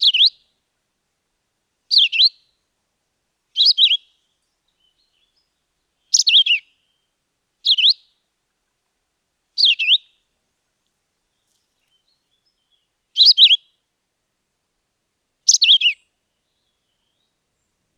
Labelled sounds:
Philadelphia Vireo (Vireo philadelphicus)
- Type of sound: song